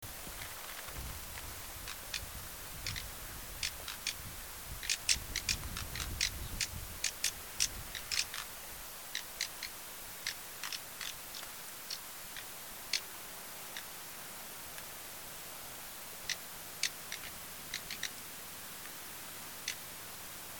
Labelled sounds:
Canary Islands Stonechat (Saxicola dacotiae)
- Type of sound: alarm call
- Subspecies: dacotiae
- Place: Barranco de la Torre, Fuerteventura, Spain
- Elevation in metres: 40